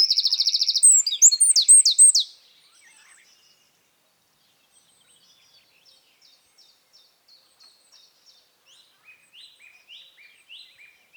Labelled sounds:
Eurasian Wren (Troglodytes troglodytes)
- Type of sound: song